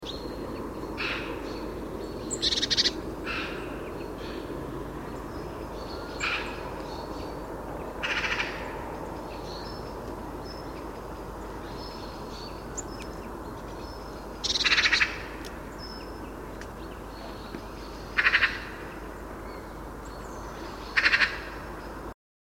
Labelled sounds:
Eurasian Magpie (Pica pica)
- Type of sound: call
- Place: Le Montellier, Ain, Auvergne-Rhône-Alpes, France
- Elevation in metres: 280
- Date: 2018-12-15 09:00